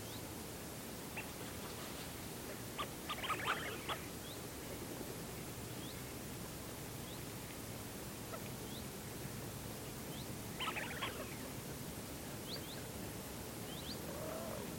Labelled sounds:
Tufted Duck (Aythya fuligula)
- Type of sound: song